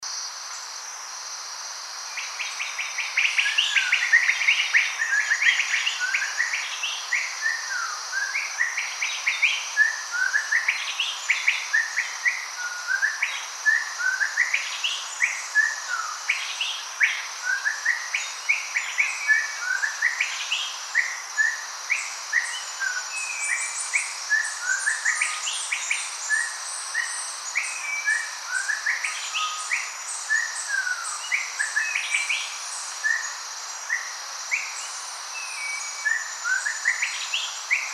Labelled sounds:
Philippine Fairy-bluebird (Irena cyanogastra)
- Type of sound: song
- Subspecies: ellae
- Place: Ulot River, Paranas, Samar National Park, Eastern Visayas, Philippines
- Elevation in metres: 140
- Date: 2020-02-18 08:22